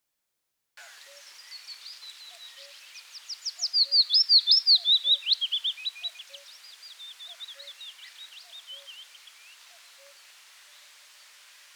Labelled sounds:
Willow Warbler (Phylloscopus trochilus)
- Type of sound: song
- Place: Schafwaschener Bucht (near Rimsting), Oberbayern, Bayern, Germany
- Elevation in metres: 500
- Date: 2013-05-04 14:35
- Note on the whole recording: two Willow Warbler sing in Bushes very near the shore